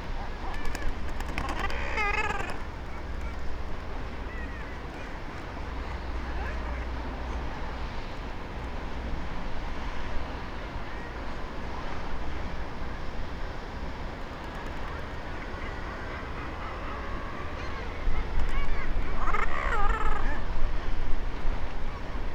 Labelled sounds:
Common Murre (Uria aalge)